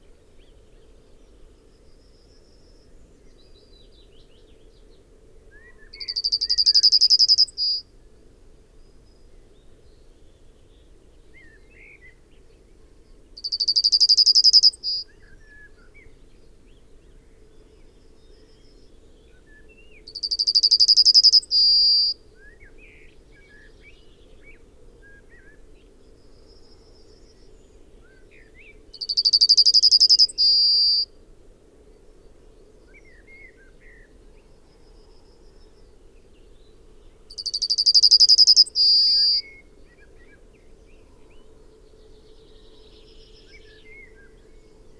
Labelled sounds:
Yellowhammer (Emberiza citrinella)
- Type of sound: song